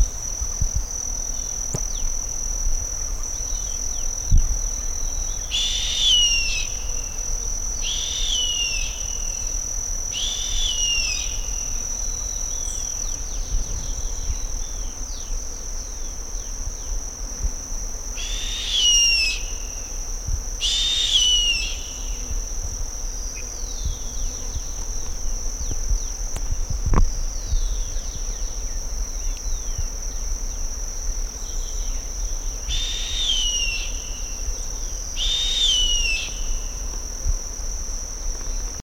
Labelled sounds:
Grey-backed Hawk (Pseudastur occidentalis)
- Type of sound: call